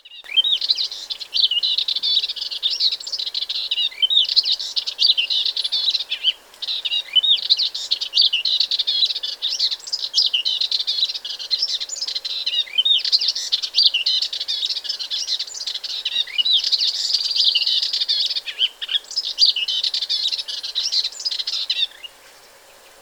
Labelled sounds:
Melodious Warbler (Hippolais polyglotta)
- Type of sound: song
- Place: Aniane, Hérault, Occitanie, France
- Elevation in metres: 60
- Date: 2017-05-14 14:30
- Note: Tascam DR05 (48kHz-24bits) - Parabole Wildtronics. Normalized with Audacity. 34 - Aniane le 14 mai 2017. Atypical song